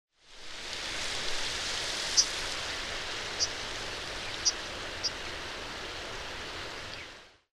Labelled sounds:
White-throated Dipper (Cinclus cinclus)
- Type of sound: call
- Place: Issyk Kul, Kyrgyzstan
- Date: 2023-05-21 10:00